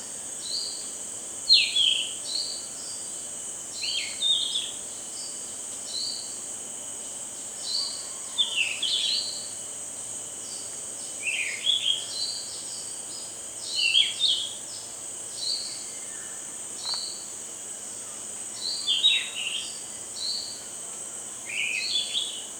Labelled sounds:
Yellow-rumped Flycatcher (Ficedula zanthopygia)
- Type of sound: subsong